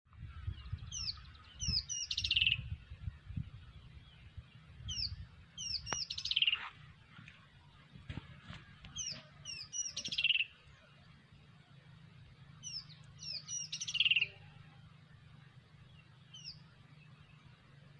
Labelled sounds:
Rattling Cisticola (Cisticola chiniana)
- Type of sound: song
- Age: adult
- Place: Mandegee farm, oloitoktok, Kenya
- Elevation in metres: 1500
- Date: 2020-12-06 11:06